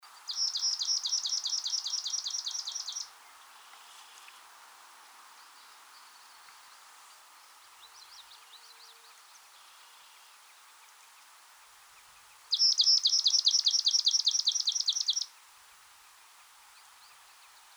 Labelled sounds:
Swamp Sparrow (Melospiza georgiana)
- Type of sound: song
- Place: Houghton Lake WRA--Boardwalk, Roscommon County, Michigan, United States
- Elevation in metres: 340
- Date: 2016-06-23 10:00